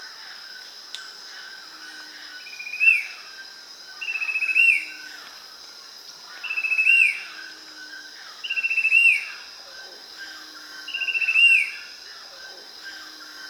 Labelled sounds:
Spot-winged Antshrike (Pygiptila stellaris)
- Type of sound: call, song
- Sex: male
- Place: Ixiamas (near Alto Madidi), Iturralde, Departamento de La Paz, Bolivia
- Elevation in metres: 280
- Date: 2021-10-28 07:04
- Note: in tall terra firme forest near a small stream with some bamboo undergrowth